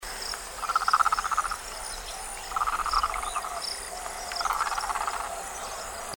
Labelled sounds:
Great Egret (Ardea alba)
- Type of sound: flight call
- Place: Shrigao, Bicholim, North Goa, Goa, India
- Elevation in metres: 0
- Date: 2015-11-29 09:06